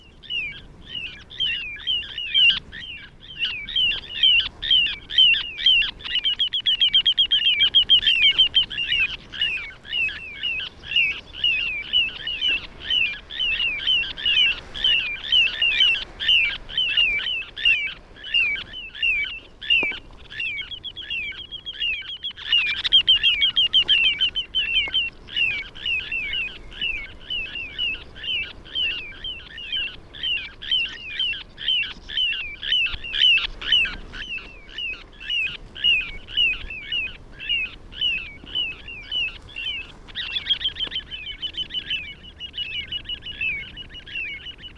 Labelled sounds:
Little Ringed Plover (Charadrius dubius)
- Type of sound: song
- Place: Äspet, Kristianstad Municipality, Skåne län, Sweden
- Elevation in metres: 0
- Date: 2020-05-30 14:30